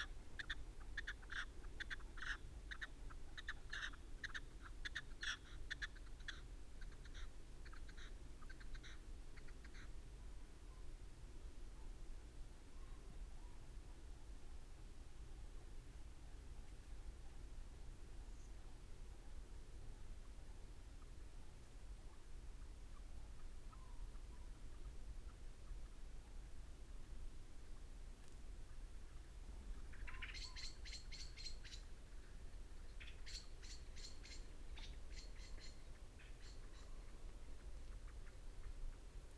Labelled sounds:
Red-legged Partridge (Alectoris rufa)
- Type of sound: call